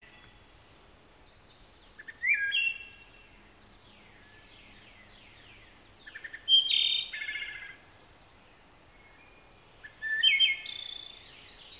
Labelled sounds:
Wood Thrush (Hylocichla mustelina)
- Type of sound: song
- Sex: male
- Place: Ashland, Clay County, Alabama, United States
- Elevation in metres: 240
- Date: 2018-04-19 08:00
- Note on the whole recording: Bird singing from hardwood tree about 25 feet above ground in a low wet woodland. No modification